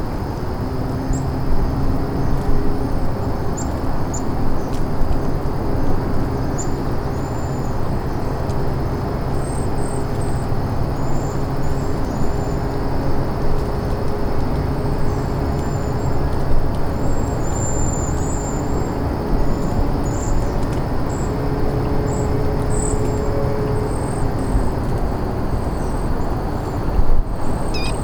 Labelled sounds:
Black-capped Chickadee (Poecile atricapillus)